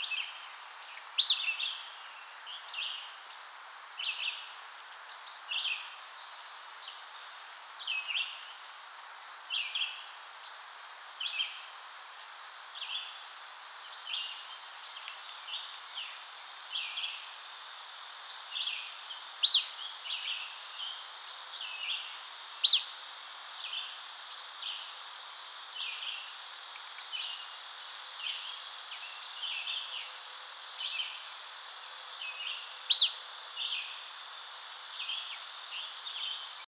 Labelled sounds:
Acadian Flycatcher (Empidonax virescens)
- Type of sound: call